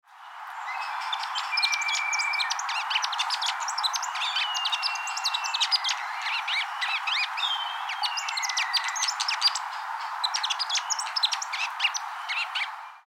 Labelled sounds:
Bronzy Sunbird (Nectarinia kilimensis)
- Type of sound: song
- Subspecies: kilimensis
- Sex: male
- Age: juvenile
- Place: Kitisuru, Nairobi, Kenya
- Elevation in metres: 1700
- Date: 2014-11-12 07:30